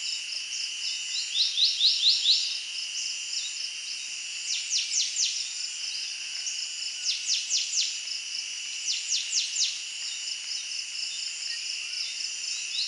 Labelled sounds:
Black-naped Monarch (Hypothymis azurea)
- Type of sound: song